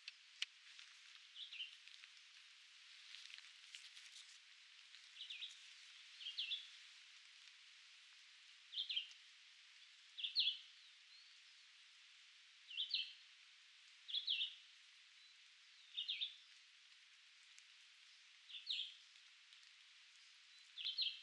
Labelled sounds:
Red-eyed Vireo (Vireo olivaceus)
- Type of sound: song